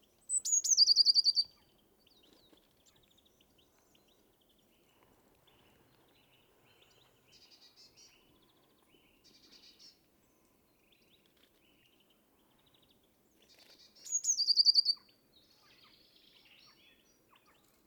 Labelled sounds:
Eurasian Blue Tit (Cyanistes caeruleus)
- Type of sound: song